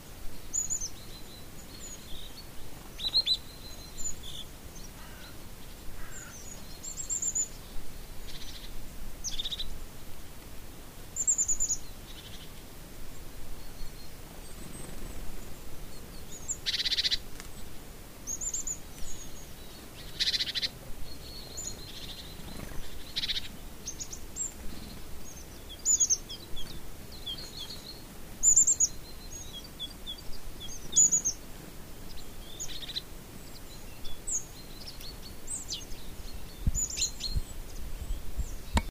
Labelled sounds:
European Crested Tit (Lophophanes cristatus)